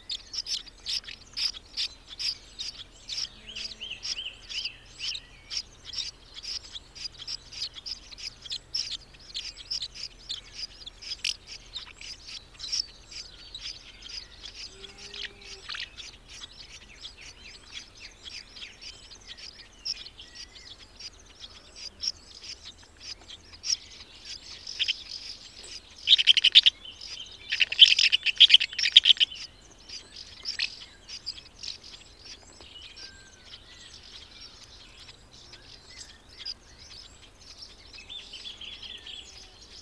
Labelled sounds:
Common House Martin (Delichon urbicum)